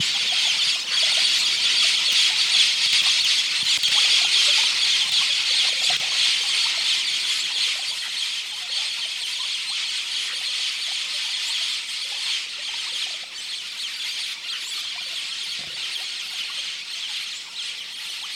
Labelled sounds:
Blue-headed Parrot (Pionus menstruus)
- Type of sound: song
- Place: Cana, Darien Province, Panama
- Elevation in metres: 850
- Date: 2019-05-03 06:29
- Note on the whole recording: A flock of about 25 parrots was flying overhead. The macaw called at 2:12 to 2:16